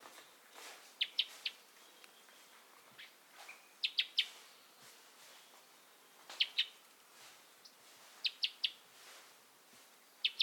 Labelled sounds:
Hermit Thrush (Catharus guttatus)
- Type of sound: call, song
- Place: Bill Williams River NWR, Arizona, United States
- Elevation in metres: 150
- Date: 2014-03-20 10:00
- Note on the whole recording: Migrant at close range giving a variety of calls and very quiet songs. At the beginning it was sitting still or hopping on the forest floor. Towards the end as it gave "zhree" calls, it was moving higher into the canopy